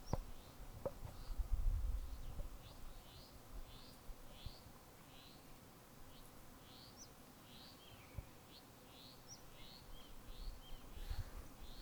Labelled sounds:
Pale Batis (Batis soror)
- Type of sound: call